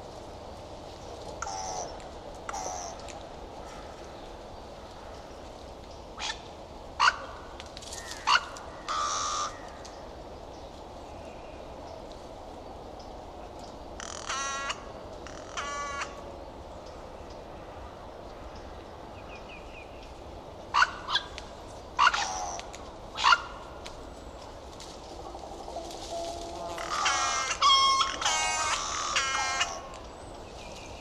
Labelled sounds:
Carrion Crow (Corvus corone)
- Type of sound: call